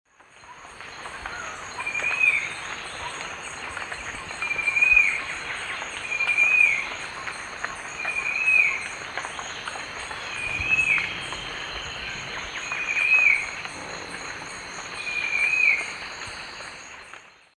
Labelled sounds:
Spot-winged Antshrike (Pygiptila stellaris)
- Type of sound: song
- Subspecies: maculipennis
- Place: Orellana: 'Maxus' road km 37 (27 km SSE Pompeya), Ecuador
- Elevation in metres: 275